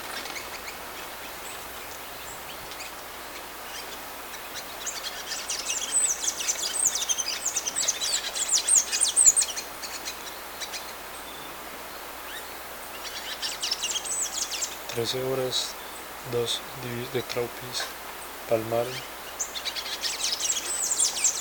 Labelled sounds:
Palm Tanager (Thraupis palmarum)
- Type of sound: song